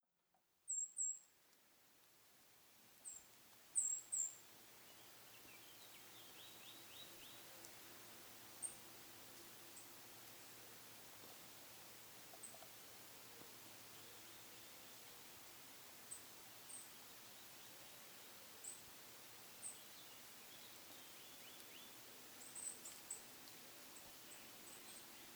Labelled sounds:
Common Firecrest (Regulus ignicapilla)
- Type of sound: call
- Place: Ripe di Civitella, TE, Italy
- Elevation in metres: 700
- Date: 2021-07-09 15:00
- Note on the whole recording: A pair feeding in mixed wood